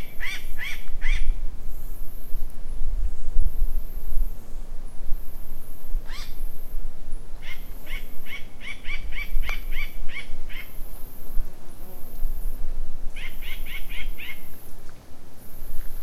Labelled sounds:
Northern Mountain Cacique (Cacicus leucoramphus)